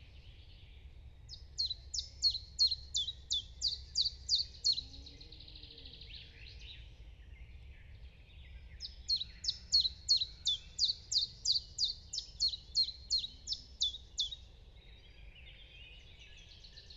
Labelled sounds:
Common Chiffchaff (Phylloscopus collybita)
- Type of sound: song